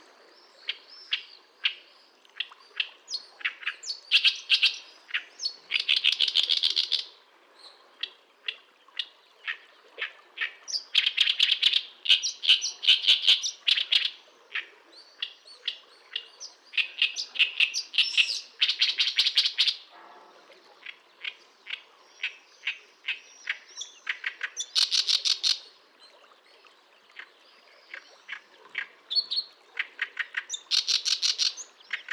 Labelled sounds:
Oriental Reed Warbler (Acrocephalus orientalis)
- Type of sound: song